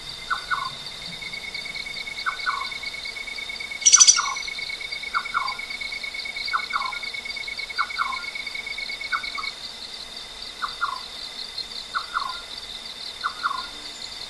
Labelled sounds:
Philippine Nightjar (Caprimulgus manillensis)
- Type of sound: song
- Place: Mount Kitanglad, Mindanao, Philippines
- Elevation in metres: 2500
- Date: 2015-01-21 18:30